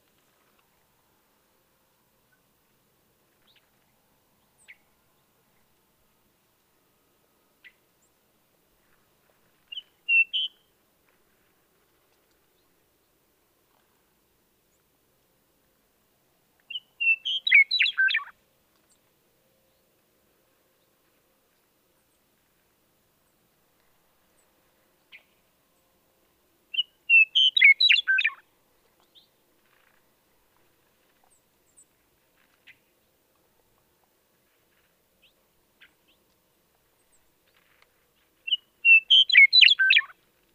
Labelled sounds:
Western Meadowlark (Sturnella neglecta)
- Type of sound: song